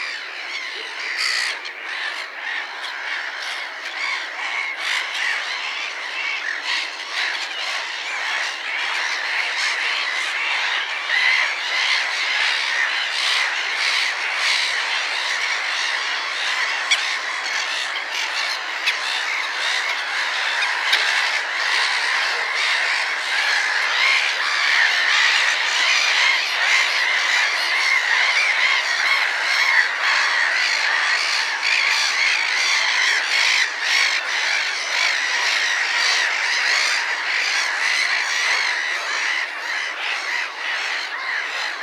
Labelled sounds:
Black-headed Gull (Chroicocephalus ridibundus)